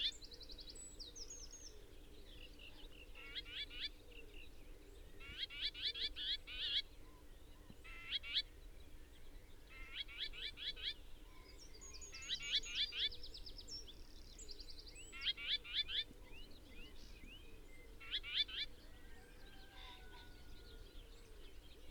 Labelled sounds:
Common Whitethroat (Curruca communis)
- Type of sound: call